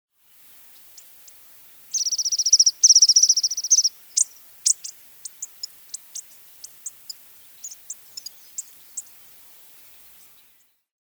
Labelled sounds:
American Bushtit (Psaltriparus minimus)
- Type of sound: alarm call, call
- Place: Otay Lakes, San Diego Co., California, United States
- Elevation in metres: 140
- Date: 2022-01-16 08:31